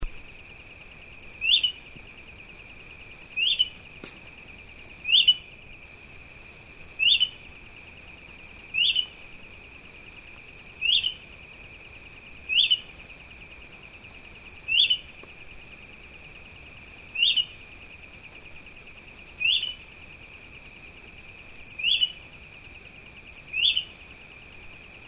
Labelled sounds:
Grey-breasted Wood Wren (Henicorhina leucophrys)
- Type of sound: song
- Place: Vereda El Retiro, San Luís de Cubarral, Meta, Colombia
- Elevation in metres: 1400
- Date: 2018-05-10 08:35